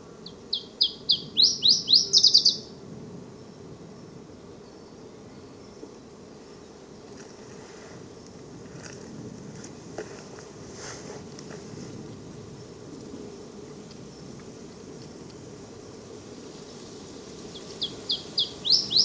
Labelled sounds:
Iberian Chiffchaff (Phylloscopus ibericus)
- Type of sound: song